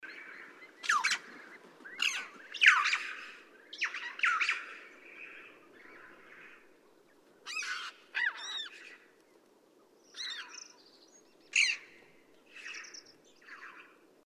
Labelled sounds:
Red-billed Chough (Pyrrhocorax pyrrhocorax)
- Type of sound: call
- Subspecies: centralis
- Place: Bayankhongorijn Khukh Nuur peak, Mongolia
- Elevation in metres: 3100
- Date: 2013-05-31 07:53